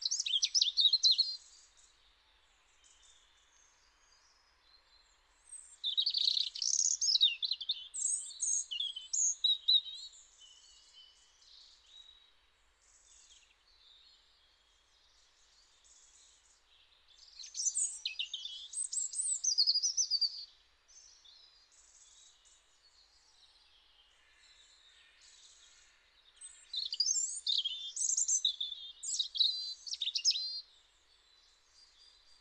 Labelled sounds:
European Robin (Erithacus rubecula)